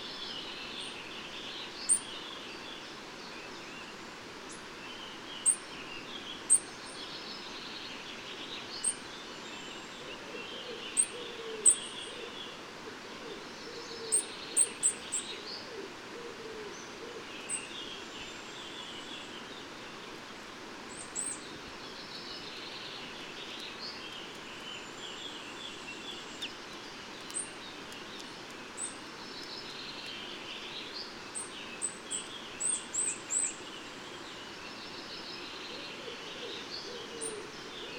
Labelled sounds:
Eurasian Nuthatch (Sitta europaea)
- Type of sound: call